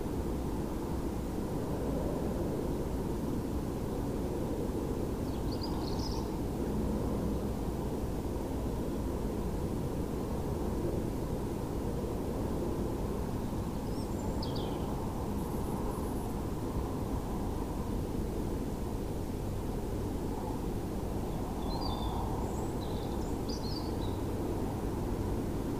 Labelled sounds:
European Robin (Erithacus rubecula)